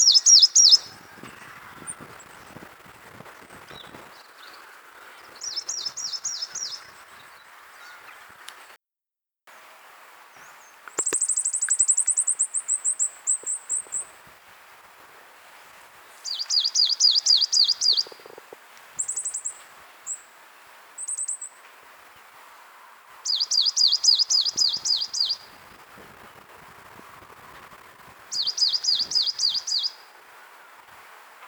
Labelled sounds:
Coal Tit (Periparus ater)